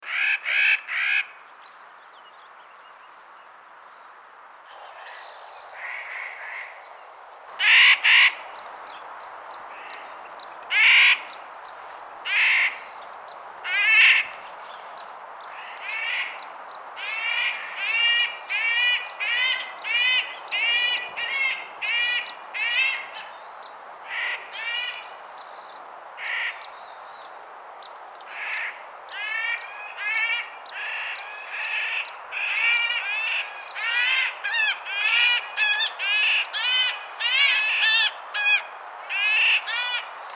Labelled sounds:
Clark's Nutcracker (Nucifraga columbiana)
- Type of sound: call
- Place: Throop Peak Trail, Angeles National Forest, Los Angeles County, California, United States
- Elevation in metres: 2600
- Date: 2015-05-07 10:39